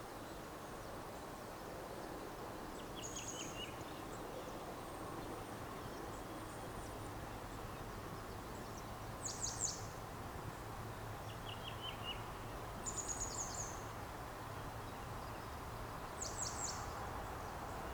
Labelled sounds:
Grey Wagtail (Motacilla cinerea)
- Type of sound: song